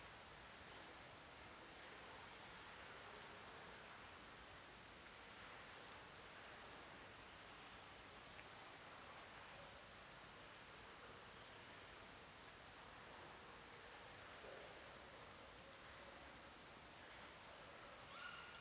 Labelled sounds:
Tawny Owl (Strix aluco)